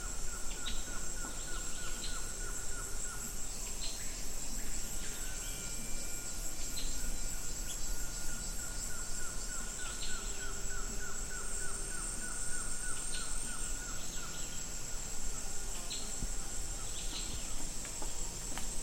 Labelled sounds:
Guianan Tyrannulet (Zimmerius acer)
- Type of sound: call
- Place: Close to Ramal do Pau Rosa, Manaus, Amazonas, Brazil
- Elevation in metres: 110
- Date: 2017-09-07 09:45